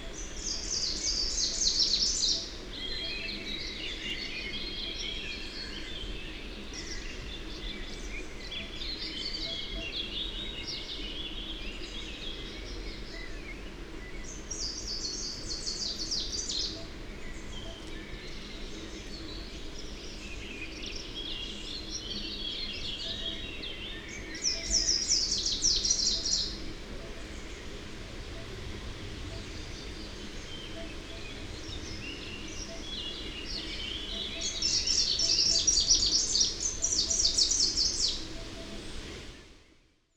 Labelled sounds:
Greenish Warbler (Phylloscopus trochiloides)
- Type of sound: song